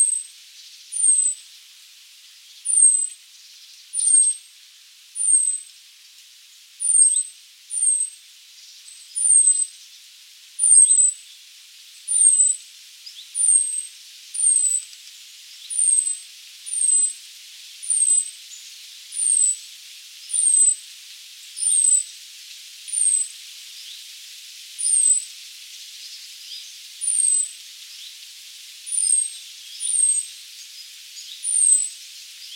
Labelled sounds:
European Robin (Erithacus rubecula)
- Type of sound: call